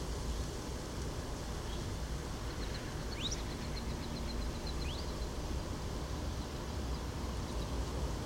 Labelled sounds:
Mandarin Duck (Aix galericulata)
- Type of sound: nocturnal flight call
- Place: The Quarry (near Dursley), Gloucestershire, England, United Kingdom
- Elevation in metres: 90
- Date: 2022-11-11 23:55